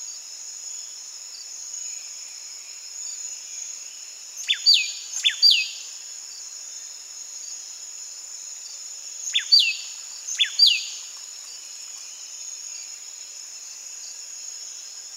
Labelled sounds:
Bay Wren (Cantorchilus nigricapillus)